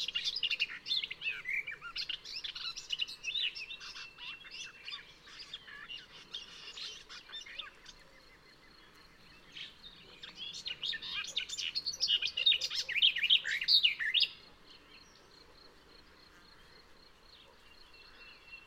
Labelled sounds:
Garden Warbler (Sylvia borin)
- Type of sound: song